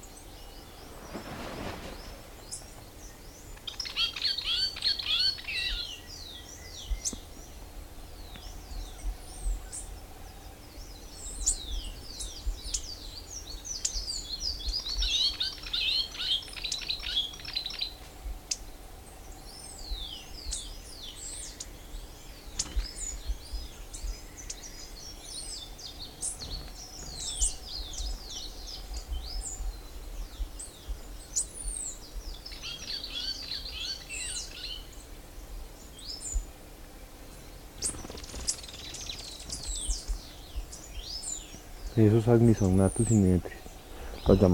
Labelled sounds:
Scarlet-bellied Mountain Tanager (Anisognathus igniventris)